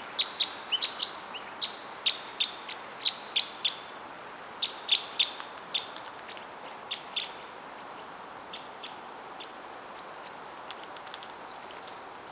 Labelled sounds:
Red Crossbill (Loxia curvirostra)